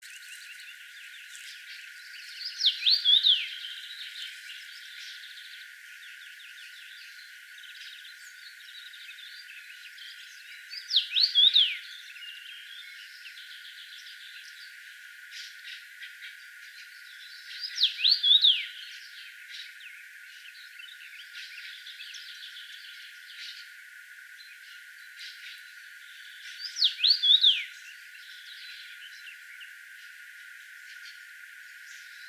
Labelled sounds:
Common Rosefinch (Carpodacus erythrinus)
- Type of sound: song
- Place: Cheboksary, gorod Cheboksary, Chuvashia, Russian Federation
- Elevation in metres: 180
- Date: 2016-05-18 14:30